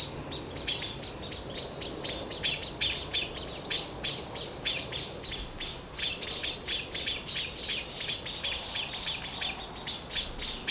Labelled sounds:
Common Blackbird (Turdus merula)
- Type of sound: alarm call